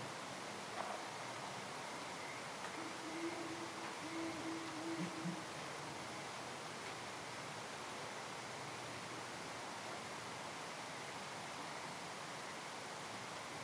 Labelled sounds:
Great Horned Owl (Bubo virginianus)
- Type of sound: call